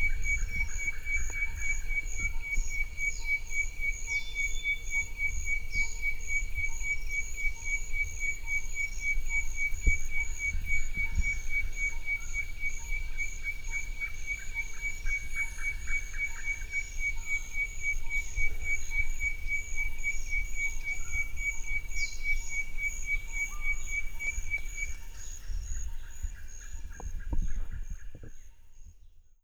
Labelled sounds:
Olive-green Camaroptera (Camaroptera chloronota)
- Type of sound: song